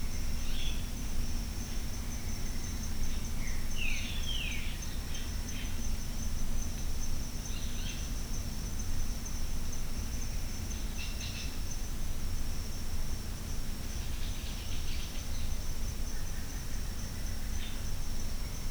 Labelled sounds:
Boat-billed Flycatcher (Megarynchus pitangua)